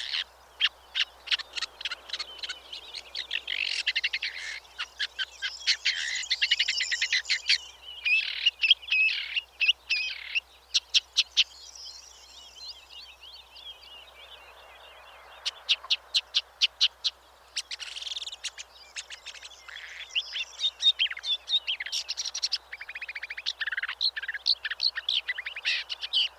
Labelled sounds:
Woodchat Shrike (Lanius senator)
- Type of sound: song